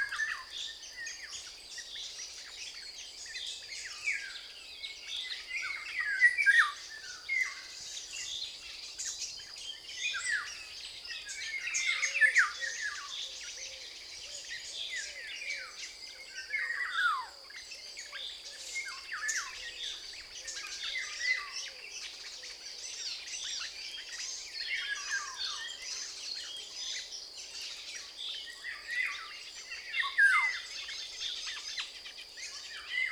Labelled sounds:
Eurasian Golden Oriole (Oriolus oriolus)